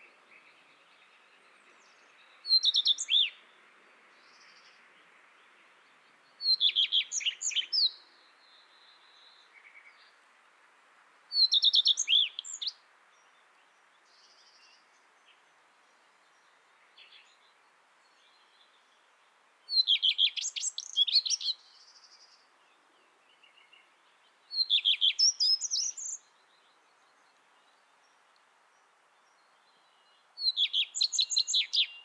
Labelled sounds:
Common Redstart (Phoenicurus phoenicurus)
- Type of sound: song